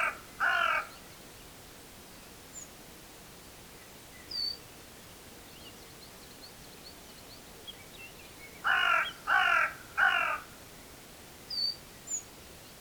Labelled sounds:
Carrion Crow (Corvus corone)
- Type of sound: call